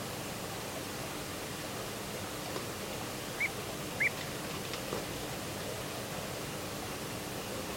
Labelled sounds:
Pied Avocet (Recurvirostra avosetta)
- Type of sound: call, flight call, nocturnal flight call
- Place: Great Britain (near Meppershall), Central Bedfordshire, England, United Kingdom
- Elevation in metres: 70
- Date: 2020-07-03 02:33
- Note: Recorder runs all night in garden. No modification to recording, but 300Hz low-cut filter set on recorder